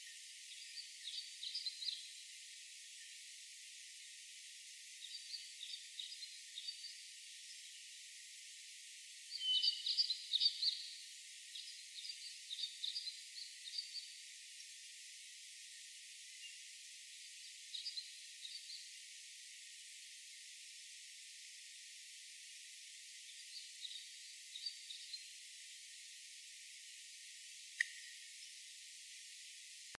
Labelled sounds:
Black-winged Snowfinch (Montifringilla adamsi)
- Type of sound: call